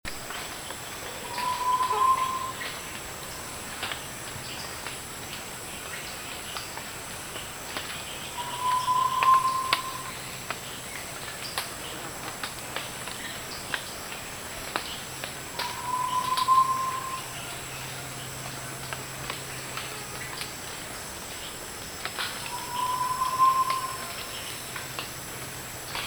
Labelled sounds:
Grey Tinamou (Tinamus tao)
- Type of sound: canto
- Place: Sítio do Seu Esdras - M. Direita, Porto Velho-RO, Rondônia, Brazil
- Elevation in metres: 90
- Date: 2013-12-14 10:10